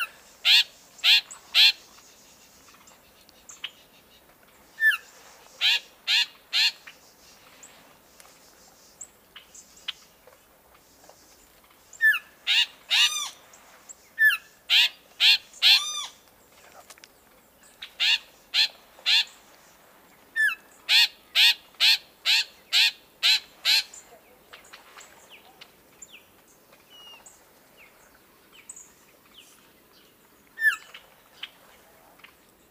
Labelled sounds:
Audubon's Oriole (Icterus graduacauda)
- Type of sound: call